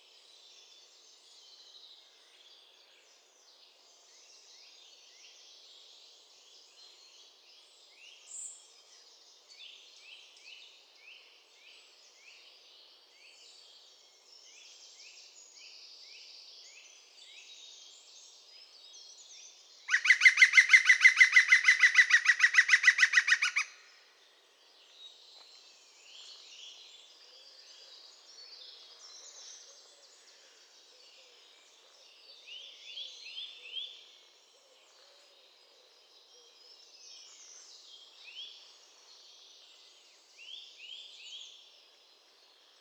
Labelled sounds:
European Green Woodpecker (Picus viridis)
- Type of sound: song